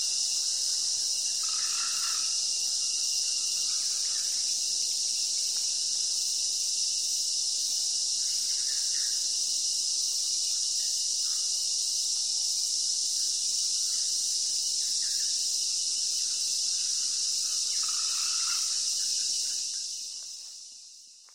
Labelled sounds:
Rufous-sided Broadbill (Smithornis rufolateralis)
- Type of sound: song
- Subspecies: rufolateralis
- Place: Forêt classée de Yapo, Lagunes District, Ivory Coast
- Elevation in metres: 70
- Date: 2020-01-15 18:00
- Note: At dusk, in a degraded secondary forest